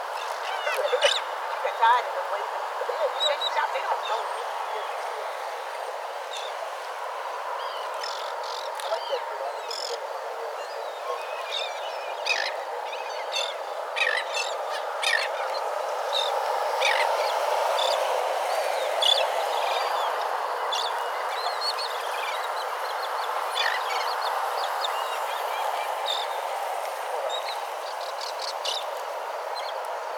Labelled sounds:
Royal Tern (Thalasseus maximus)
- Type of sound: call
- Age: juvenile
- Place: Keyport, Monmouth County, New Jersey, United States
- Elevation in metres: 10
- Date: 2020-08-29 14:30
- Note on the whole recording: Bayfront